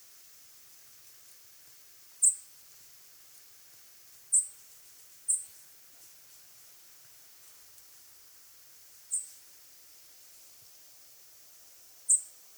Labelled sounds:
Black-and-white Warbler (Mniotilta varia)
- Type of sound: call